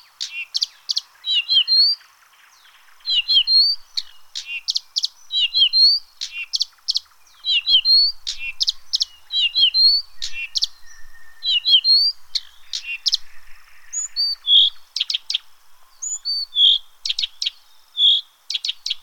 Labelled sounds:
Blyth's Reed Warbler (Acrocephalus dumetorum)